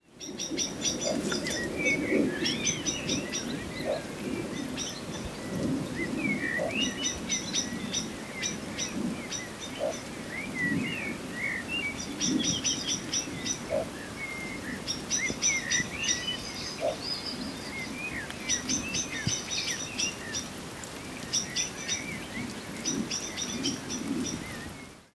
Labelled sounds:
Little Bittern (Ixobrychus minutus)
- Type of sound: song
- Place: Entroncamento da Ribeira da Assêca e Pego do Inferno, Tavira, Faro, Portugal
- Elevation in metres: 10
- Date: 2022-03-16 14:43